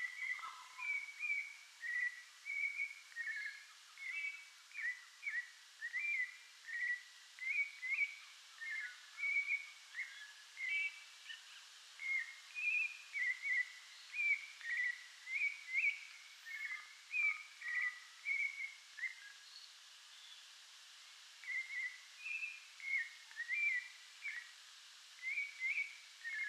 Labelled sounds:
Hauxwell's Thrush (Turdus hauxwelli)
- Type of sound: song